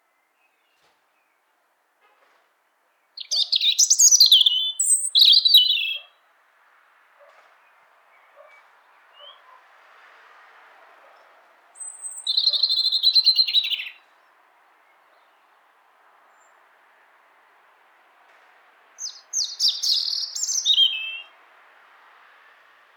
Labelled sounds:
European Robin (Erithacus rubecula)
- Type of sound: song